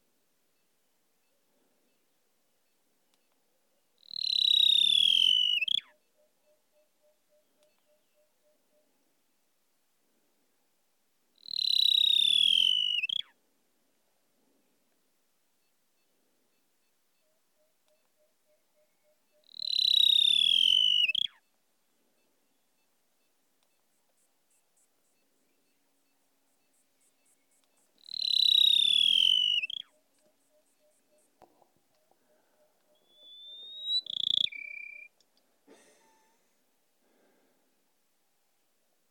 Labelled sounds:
African Rock Pipit (Anthus crenatus)
- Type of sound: also gives trilling s2a with end note (similar to other tswalu and groblershoop